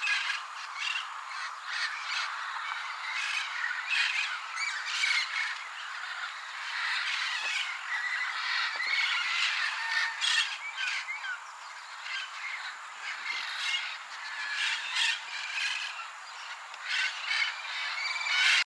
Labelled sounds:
Red-crowned Amazon (Amazona viridigenalis)
- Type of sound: call